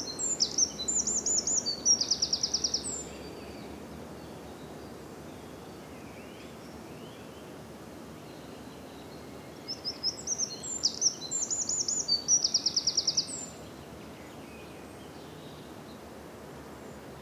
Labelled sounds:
Eurasian Wren (Troglodytes troglodytes)
- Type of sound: song